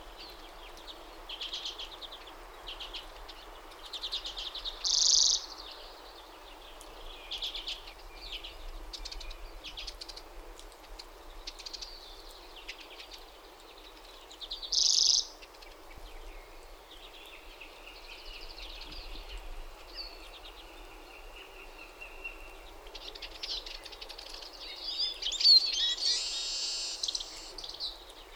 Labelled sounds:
Common Redpoll (Acanthis flammea)
- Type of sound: call